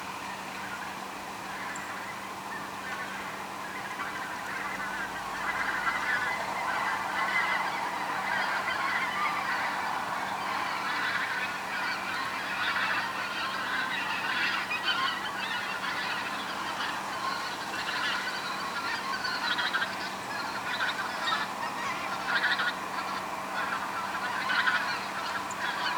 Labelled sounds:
Greater White-fronted Goose (Anser albifrons)
- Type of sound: nocturnal flight call
- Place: Skanörs södra stadspark, Vellinge Municipality, Skåne län, Sweden
- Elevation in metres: 0
- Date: 2020-10-05 20:16